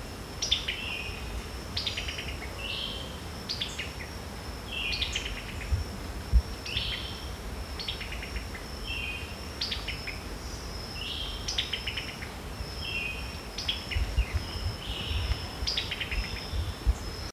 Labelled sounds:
Summer Tanager (Piranga rubra)
- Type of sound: call